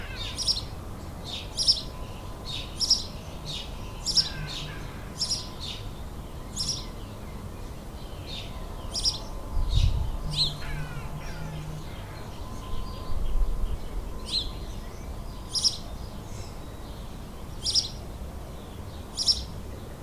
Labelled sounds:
House Sparrow (Passer domesticus)
- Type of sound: call
- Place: Roosendaal, Roosendaal, Noord-Brabant, Netherlands
- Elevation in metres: 10
- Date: 2021-03-29 19:54